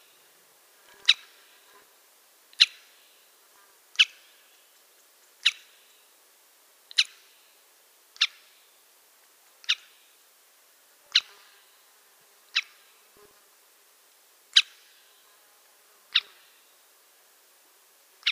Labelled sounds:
California Thrasher (Toxostoma redivivum)
- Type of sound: call